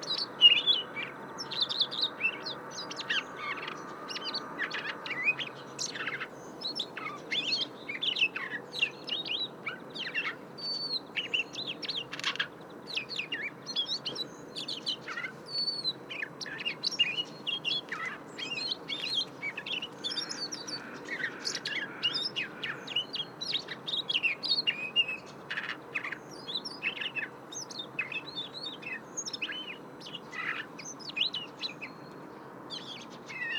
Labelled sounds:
Siberian Rubythroat (Calliope calliope)
- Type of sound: subsong